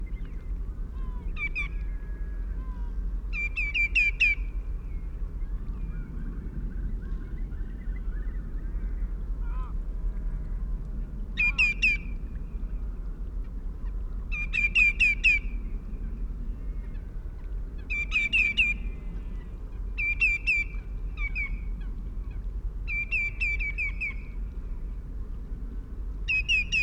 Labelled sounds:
Common Greenshank (Tringa nebularia)
- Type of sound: call
- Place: Suffolk Coastal District (near Gedgrave), Suffolk, England, United Kingdom
- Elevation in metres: 0
- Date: 2004-08-04 20:20
- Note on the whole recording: Greenshank call ... RSPB Havergate Island ... Belpers Lagoon ... not filtered ... parabolic ... pair calling ... background noise